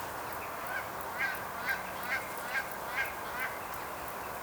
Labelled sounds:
Barnacle Goose (Branta leucopsis)
- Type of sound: alarm call, song
- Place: Le Mesnil-Saint-Denis, Yvelines, Île-de-France, France
- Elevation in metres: 170
- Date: 2020-12-07 07:00